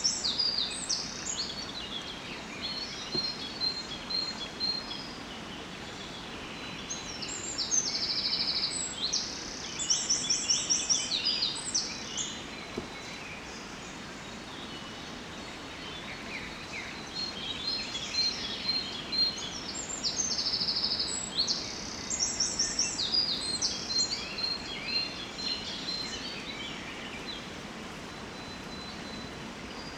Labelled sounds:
Eurasian Wren (Troglodytes troglodytes)
- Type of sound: song